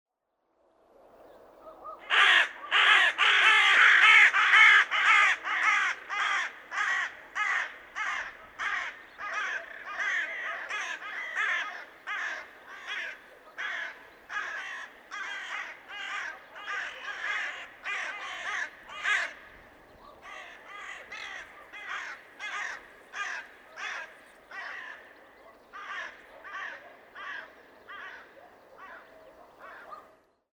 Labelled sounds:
Hooded Crow (Corvus cornix)
- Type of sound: alarm call, flight call
- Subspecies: cornix
- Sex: female, male
- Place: Gmina Zatory (near Burlaki), pułtuski, mazowieckie, Poland
- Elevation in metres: 70
- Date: 2020-03-07 11:00